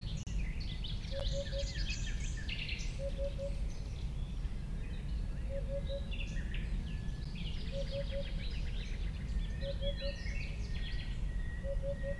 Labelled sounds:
Eurasian Hoopoe (Upupa epops)
- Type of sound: song
- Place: Müggelspree-Löcknitzer Wald- und Seengebiet (near Spreenhagen), Brandenburg, Germany
- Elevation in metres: 40
- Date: 2014-05-25 07:08